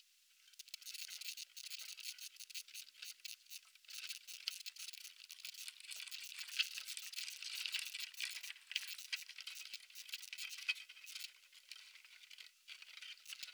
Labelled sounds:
Ligurian Alpine Bush-cricket (Anonconotus ligustinus)
- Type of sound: courtship song
- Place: Arrondissement de Nice (near Tende), Alpes-Maritimes, Provence-Alpes-Côte d'Azur, France
- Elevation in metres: 1700
- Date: 2023-08-23 08:00